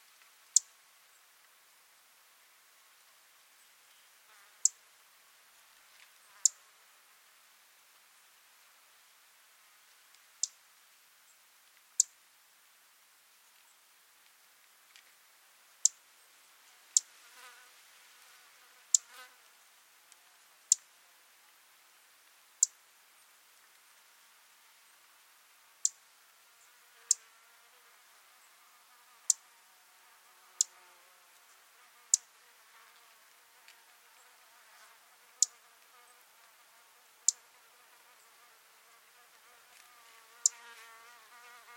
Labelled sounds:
LeConte's Sparrow (Ammospiza leconteii)
- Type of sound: call